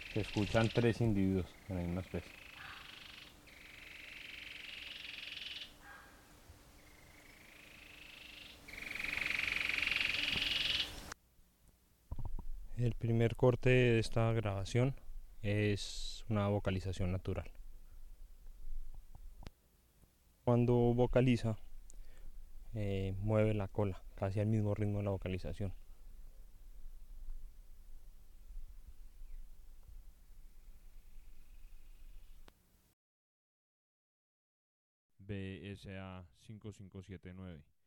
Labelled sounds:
Cherrie's Antwren (Myrmotherula cherriei)